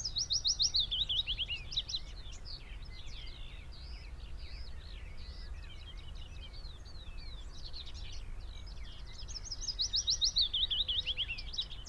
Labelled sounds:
Willow Warbler (Phylloscopus trochilus)
- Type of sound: song